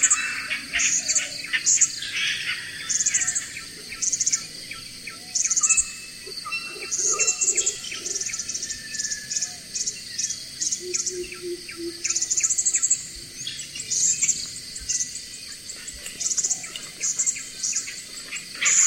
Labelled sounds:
Palawan Flowerpecker (Prionochilus plateni)